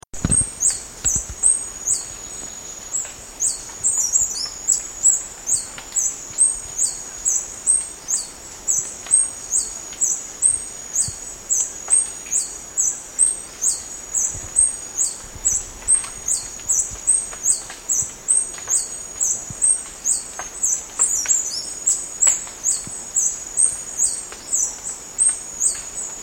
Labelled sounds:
Stripe-throated Hermit (Phaethornis striigularis)
- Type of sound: call, lekking calls
- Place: Cana, Darien Province, Panama
- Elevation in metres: 600
- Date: 2009-06-22 8:00